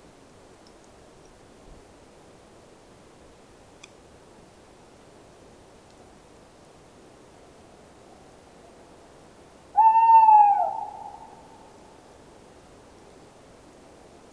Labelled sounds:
Tawny Owl (Strix aluco)